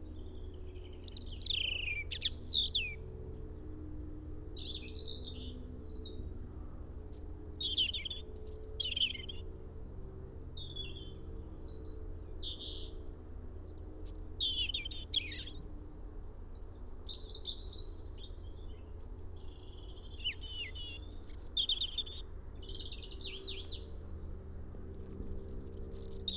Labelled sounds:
European Robin (Erithacus rubecula)
- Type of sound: song